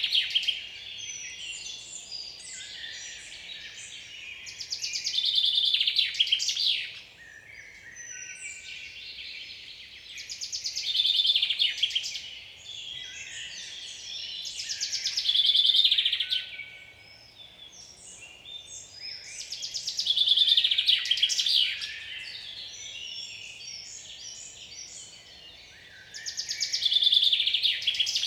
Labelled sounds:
Common Chaffinch (Fringilla coelebs)
- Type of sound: song